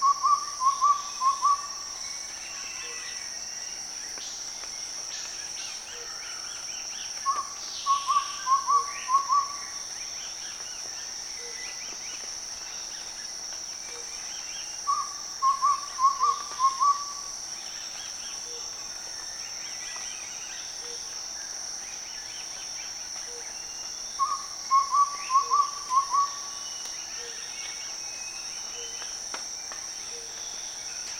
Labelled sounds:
Chestnut-rumped Babbler (Stachyris maculata)
- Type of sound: song